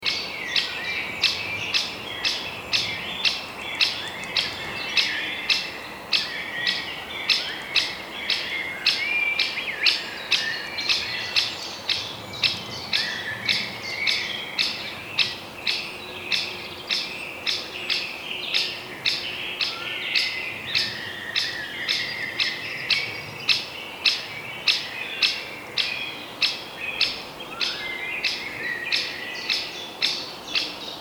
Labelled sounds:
Great Spotted Woodpecker (Dendrocopos major)
- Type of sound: call
- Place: Gailingen, Staffelwald, Germany
- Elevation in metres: 460
- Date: 2014-05-28 17:00